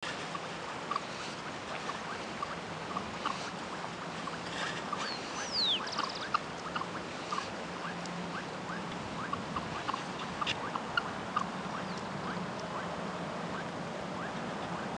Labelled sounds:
Andean Goose (Chloephaga melanoptera)
- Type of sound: call
- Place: Huaylla Huaylla lake in Velille, Chumbivilcas - Cusco, Peru
- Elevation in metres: 4300
- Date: 2009-01-28 09:00